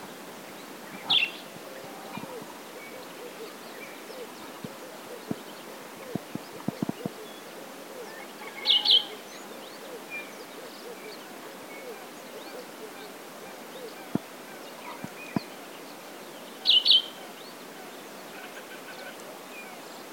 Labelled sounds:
Yellow-throated Bush Sparrow (Gymnoris superciliaris)
- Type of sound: call
- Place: Klerksdorp, Southern DC, North West, South Africa
- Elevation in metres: 1400
- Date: 2018-08-07 06:00